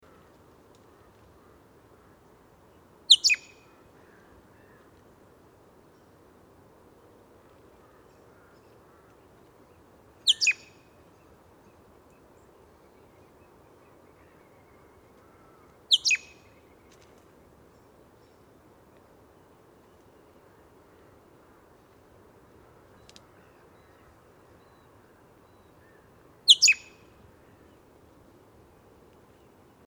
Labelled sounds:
Crescent Honeyeater (Phylidonyris pyrrhopterus)
- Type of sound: call, song
- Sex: male
- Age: adult
- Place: Bakers Beach, Tasmania, Australia
- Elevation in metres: 10
- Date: 2020-06-13 09:00